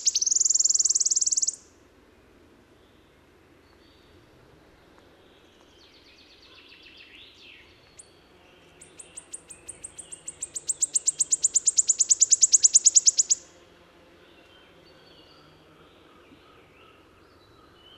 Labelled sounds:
Wood Warbler (Phylloscopus sibilatrix)